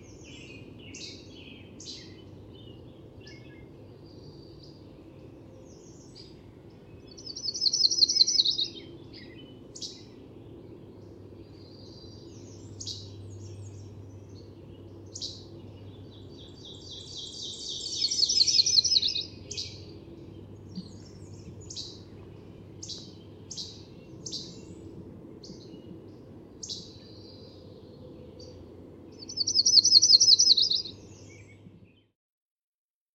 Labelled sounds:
MacGillivray's Warbler (Geothlypis tolmiei)
- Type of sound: song